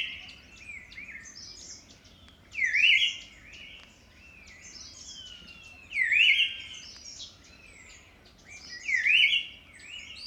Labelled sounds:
Chestnut-crowned Laughingthrush (Trochalopteron erythrocephalum)
- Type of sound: song